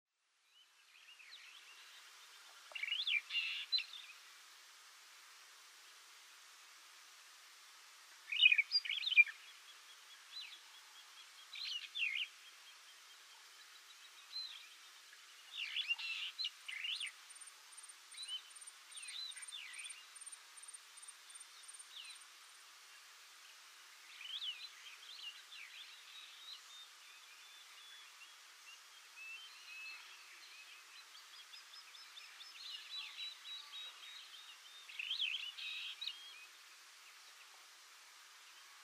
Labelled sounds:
Superb Starling (Lamprotornis superbus)
- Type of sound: call
- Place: Ruaha National Park, Iringa, Tanzania
- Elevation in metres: 1000
- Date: 2011-11-02 11:17